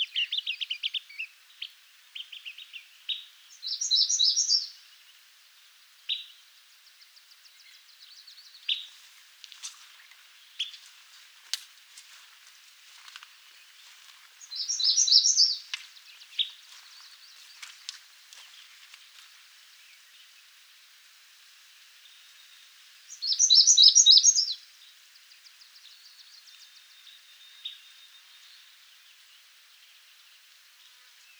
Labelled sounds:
Alder Flycatcher (Empidonax alnorum)
- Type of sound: call